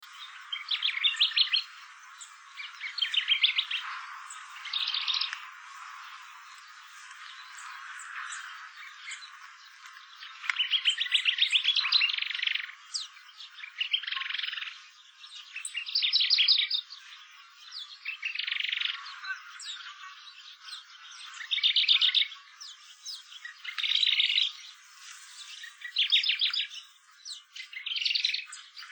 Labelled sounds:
Radde's Warbler (Phylloscopus schwarzi)
- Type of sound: song
- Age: adult
- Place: Luojing Water Conservation Forest, Shanghai, China
- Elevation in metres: 0
- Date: 2012-05-06 09:00